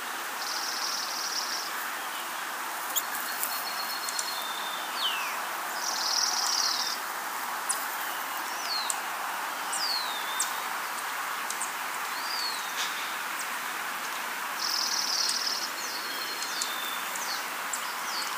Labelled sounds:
Dark-eyed Junco (Junco hyemalis)